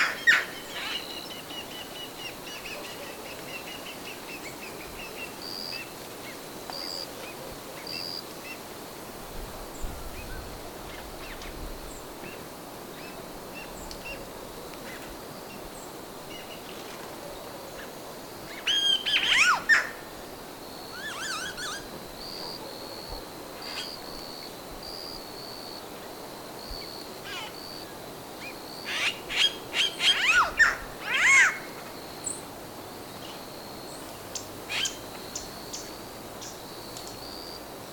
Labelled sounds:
Northern Mountain Cacique (Cacicus leucoramphus)
- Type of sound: call